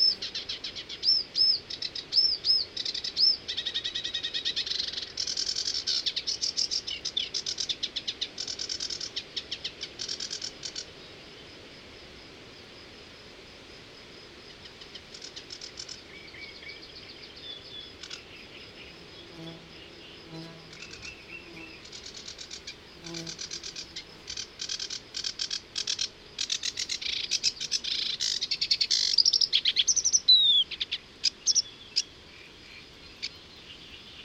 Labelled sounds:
Sedge Warbler (Acrocephalus schoenobaenus)
- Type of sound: song